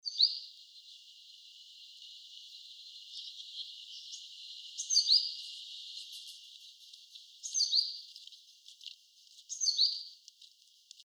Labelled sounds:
Loten's Sunbird (Cinnyris lotenius)
- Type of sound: song
- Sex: male
- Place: Gandhigram University, India
- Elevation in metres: 320
- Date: 2014-11-02 09:30
- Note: Was the recording modified significantly? Yes, filtered to remove background sounds